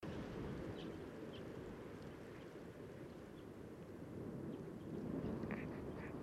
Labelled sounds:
Common Redpoll (Acanthis flammea)
- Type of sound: call
- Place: Betsukai-chō, Hokkaidō, Japan
- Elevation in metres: 10
- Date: 2015-01-23 12:00